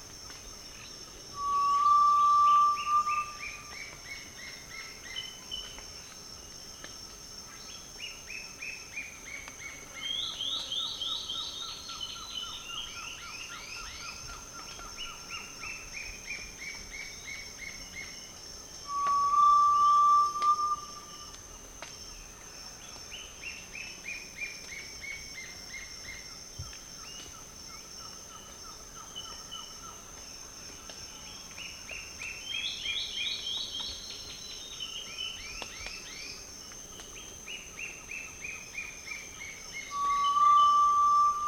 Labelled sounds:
White-cheeked Antbird (Gymnopithys leucaspis)